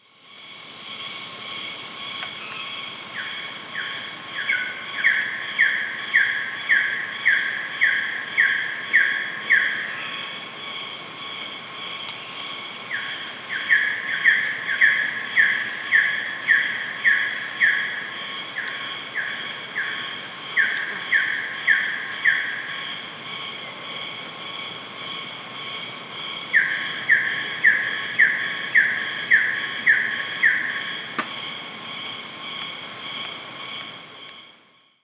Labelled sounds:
Pied Cuckooshrike (Coracina bicolor)
- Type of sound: call
- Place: Sulawesi: Tangkoko lowlands, Indonesia
- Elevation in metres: 30
- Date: 2018-05-02 09:30